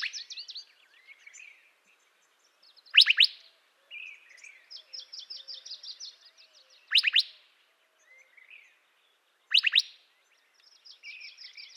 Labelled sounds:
Curve-billed Thrasher (Toxostoma curvirostre)
- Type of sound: call